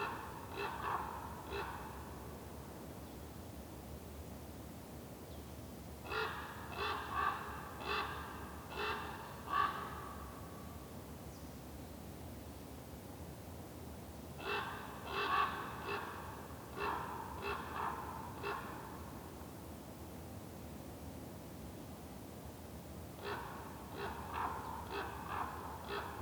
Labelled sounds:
Northern Raven (Corvus corax)
- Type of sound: call